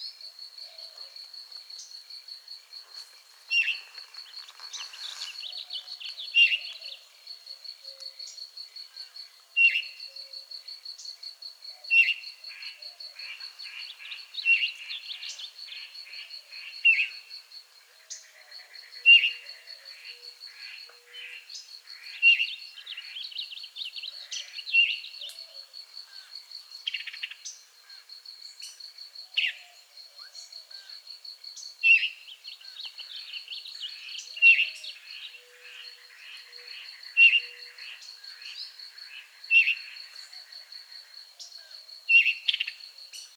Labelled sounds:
Summer Tanager (Piranga rubra)